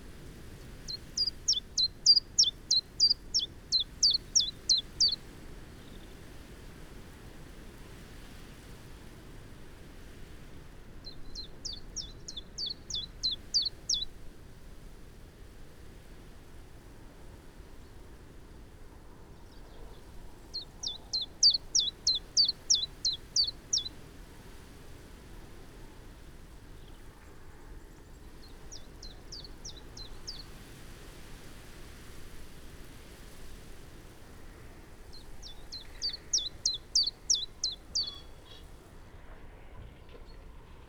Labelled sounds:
Common Chiffchaff (Phylloscopus collybita)
- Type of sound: song